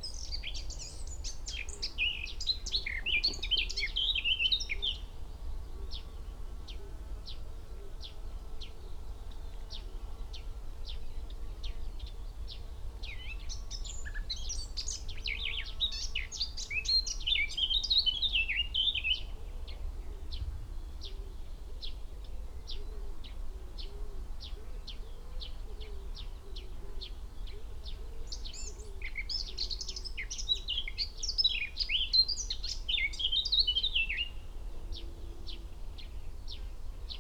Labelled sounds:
Eurasian Blackcap (Sylvia atricapilla)
- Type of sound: song